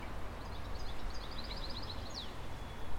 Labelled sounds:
European Goldfinch (Carduelis carduelis)
- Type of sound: call, subsong
- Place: Baix Camp (near Cambrils), Tarragona, Catalunya, Spain
- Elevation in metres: 0
- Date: 2020-06-11 11:30